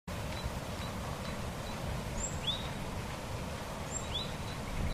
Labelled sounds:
Great Tit (Parus major)
- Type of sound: call
- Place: parque del alamillo, sevilla, andalucía, Spain
- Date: 2015-05-13
- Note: Este gran parque periurbano contiene principalmente vegetación autóptona de muchas variedades y además se ha aprovechado la cercanía del río para hacer dos lagunas permanentes. Fruto de todo ésto contiene una gran diversidad de fauna